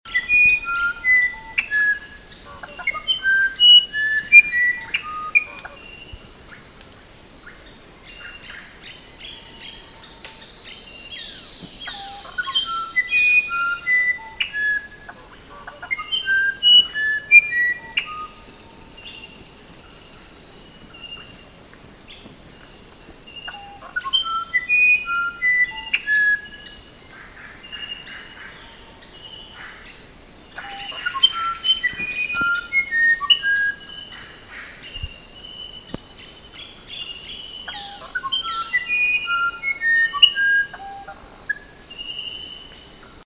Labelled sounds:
Musician Wren (Cyphorhinus arada)
- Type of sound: song
- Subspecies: salvini
- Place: Explor Napo Lodge, Peru
- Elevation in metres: 110
- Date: 2008-11-25 08:30